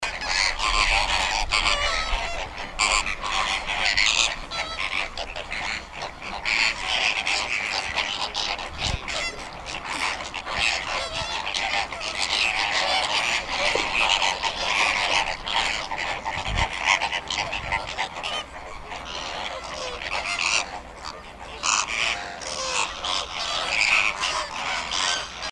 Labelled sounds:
Greater Flamingo (Phoenicopterus roseus)
- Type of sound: call
- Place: Ornithological Park of Pont de Gau, France
- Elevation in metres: 0
- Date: 2017-11-29 10:00
- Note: Band of flamingos waiting to be feed in the park. Editing: High-pass filter, cutoff frequency 1kHz, some amplification. Equipment: Olympus WS-822 digital recorder with Audio-technica ATR 6550 shotgun